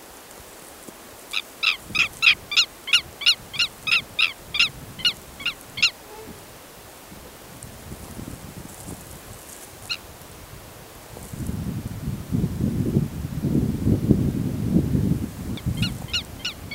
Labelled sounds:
Andean Lapwing (Vanellus resplendens)
- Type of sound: alarm call